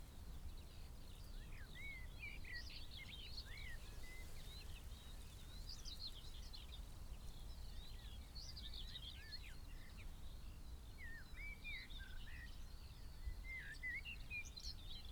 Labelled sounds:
Common Whitethroat (Curruca communis)
- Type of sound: song